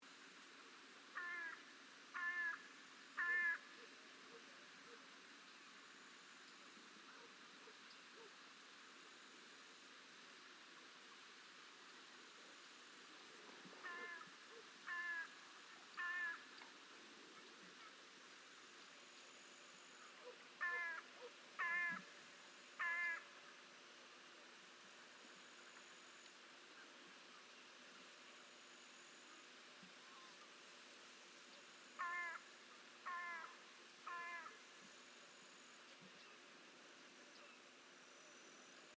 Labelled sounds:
Hooded Crow (Corvus cornix)
- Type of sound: song
- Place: Crisan, Tulcea County, Romania
- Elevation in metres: 0
- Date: 1996-09-27 10:00
- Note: from a boat on a lake, in directions of a forest